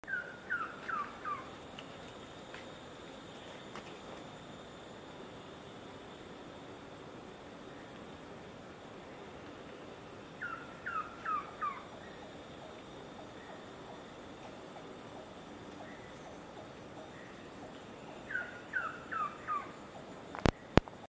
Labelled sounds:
Cinnamon-rumped Trogon (Harpactes orrhophaeus)
- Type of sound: call
- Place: Taman Negara (Kuala Tahan), Pahang, Malaysia
- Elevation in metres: 80
- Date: 2019-03-12 13:00